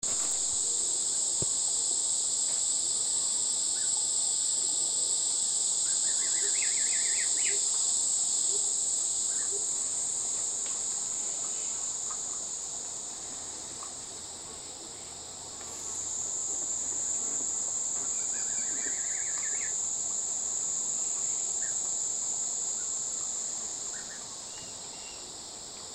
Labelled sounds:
Southern Cassowary (Casuarius casuarius)
- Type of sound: call
- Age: juvenile
- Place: Cassowary House, Kuranda, Queensland, Australia
- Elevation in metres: 360
- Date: 2013-01-20 07:00
- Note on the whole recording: Three chicks currently about 4 months old and still with male, this is the usual contact call amongst them